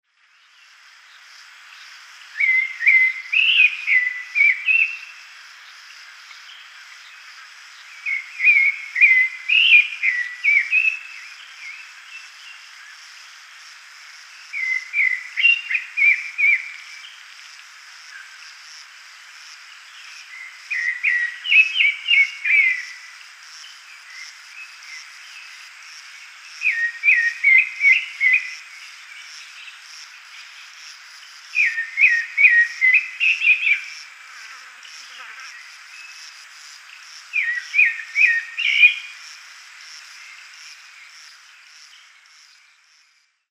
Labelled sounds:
Pale-breasted Thrush (Turdus leucomelas)
- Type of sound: song
- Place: Reserva Arroyo Blanco-Las Ninas, Amambay, Paraguay
- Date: 2000-10-30